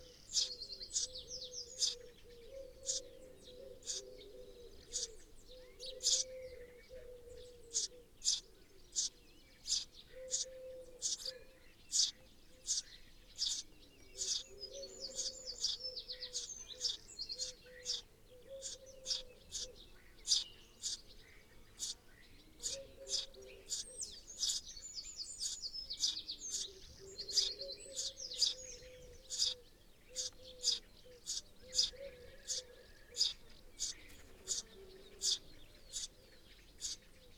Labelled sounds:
Eurasian Tree Sparrow (Passer montanus)
- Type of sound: call